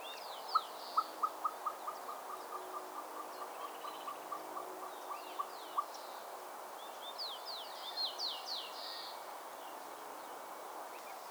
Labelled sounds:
Crag Chilia (Ochetorhynchus melanurus)